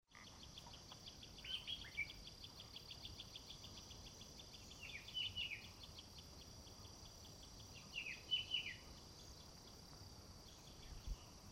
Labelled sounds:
Blyth's Shrike-babbler (Pteruthius aeralatus)
- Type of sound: call, song
- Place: Tashiding, West Sikkim, India
- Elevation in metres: 1400
- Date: 2017-05-29 05:29